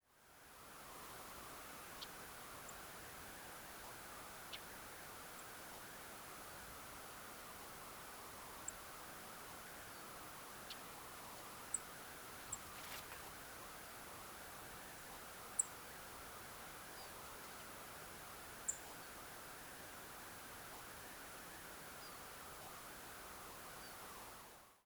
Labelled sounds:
Song Thrush (Turdus philomelos)
- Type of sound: nocturnal flight call
- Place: Schlappinerjoch, Gargellen, Bez. Bludenz, Vorarlberg, Austria
- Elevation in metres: 2200
- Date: 2021-10-25 07:25
- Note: mountain pass, 2200m asl, migration, "DawnMig"